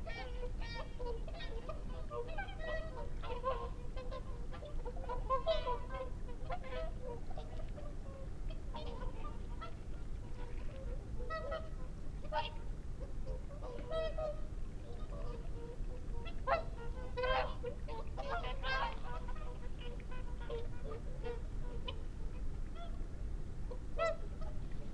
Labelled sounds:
Whooper Swan (Cygnus cygnus)